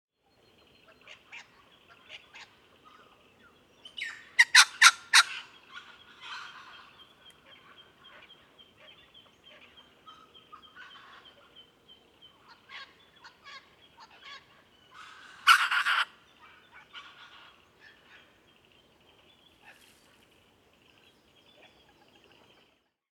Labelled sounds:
Red Wattlebird (Anthochaera carunculata)
- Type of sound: song
- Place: Bulli Tops, New South Wales, Australia
- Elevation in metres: 380
- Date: 2019-08-05 08:00